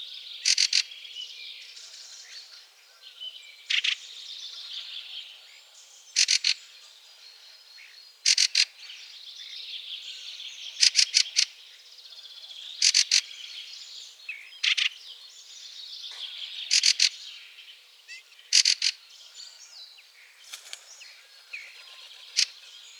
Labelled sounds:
Fieldfare (Turdus pilaris)